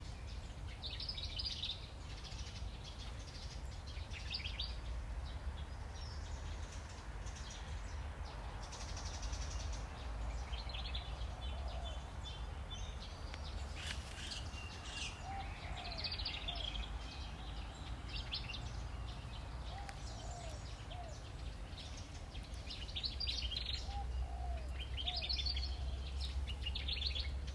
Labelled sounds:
Radde's Warbler (Phylloscopus schwarzi)
- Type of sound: subsong
- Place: Beijing, Peking University Campus, China
- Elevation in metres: 50
- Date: 2021-05-19 8:56